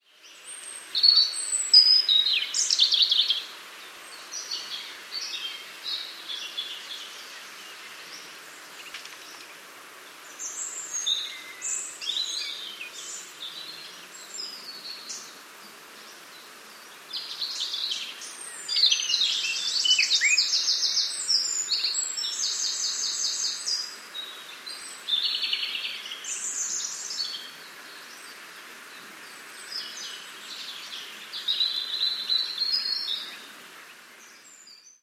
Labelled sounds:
European Robin (Erithacus rubecula)
- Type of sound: song
- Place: Vourey, France
- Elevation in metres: 185
- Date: 2000-04-27